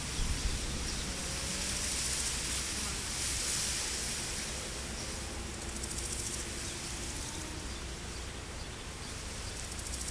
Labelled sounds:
Chrysochraon dispar
- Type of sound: calling song